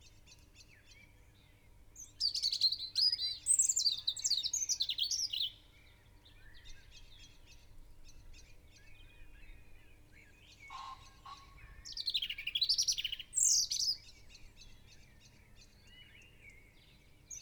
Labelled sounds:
European Robin (Erithacus rubecula)
- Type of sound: song